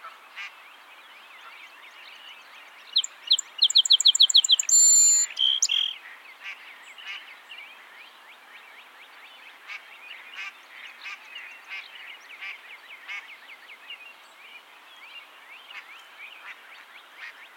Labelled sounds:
Song Sparrow (Melospiza melodia)
- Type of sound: song